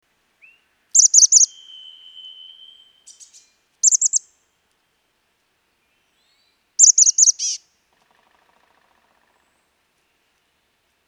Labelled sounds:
Chestnut-backed Chickadee (Poecile rufescens)
- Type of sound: call
- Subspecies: rufescens
- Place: Mary's Peak, Benton Co., Oregon, United States
- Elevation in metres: 700
- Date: 2013-07-19 07:00